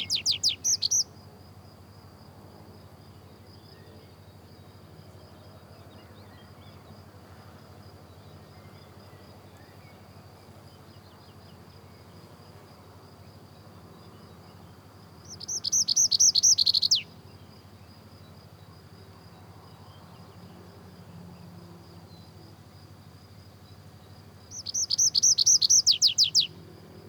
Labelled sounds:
Tree Pipit (Anthus trivialis)
- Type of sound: song